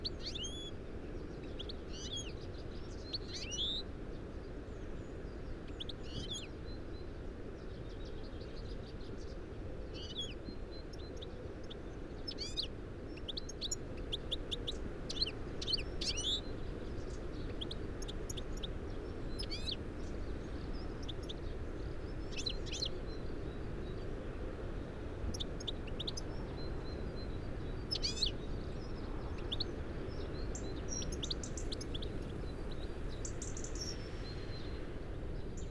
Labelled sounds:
European Goldfinch (Carduelis carduelis)
- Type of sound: call, song
- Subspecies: carduelis
- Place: Ryedale District, (near Helperthorpe), North Yorkshire, England, United Kingdom
- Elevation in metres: 80
- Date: 2019-03-13 06:48